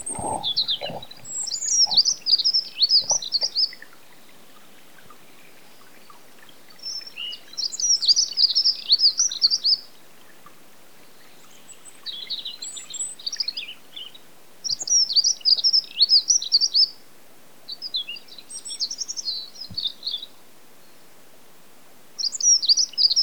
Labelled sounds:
Dunnock (Prunella modularis)
- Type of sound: song
- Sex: male
- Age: adult
- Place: Gmina Łabowa (near Łosie), nowosądecki, Małopolskie, Poland
- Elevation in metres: 750
- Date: 2021-04-01 11:00